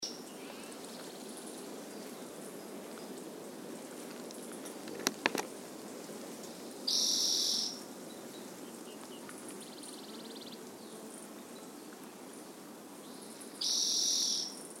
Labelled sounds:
Spotted Towhee (Pipilo maculatus)
- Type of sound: song
- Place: Pinnacles National Park, San Benito County, California, United States
- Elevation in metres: 480
- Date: 2019-05-20 15:00